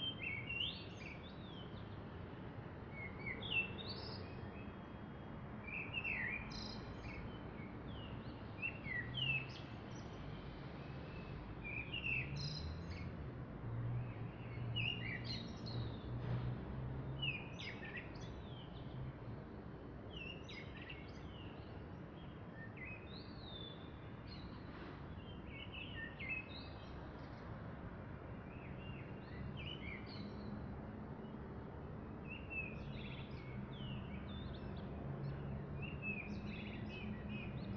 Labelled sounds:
Great Thrush (Turdus fuscater)